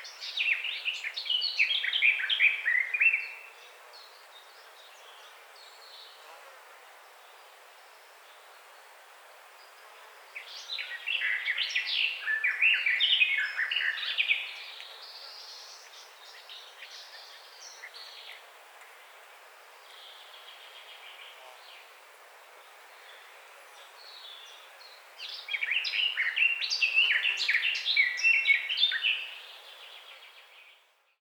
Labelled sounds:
Garden Warbler (Sylvia borin)
- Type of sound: song